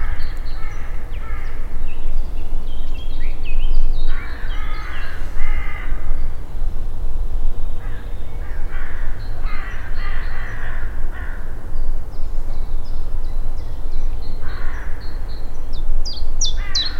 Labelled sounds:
Common Chiffchaff (Phylloscopus collybita)